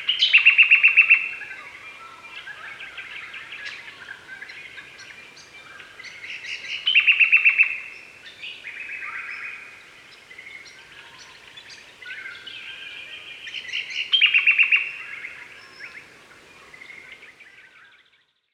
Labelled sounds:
Brown Honeyeater (Lichmera indistincta)
- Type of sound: song